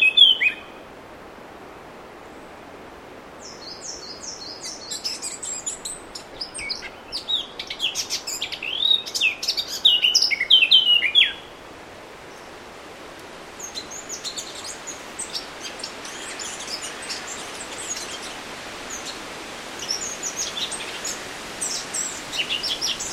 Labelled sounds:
Eurasian Blackcap (Sylvia atricapilla)
- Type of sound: song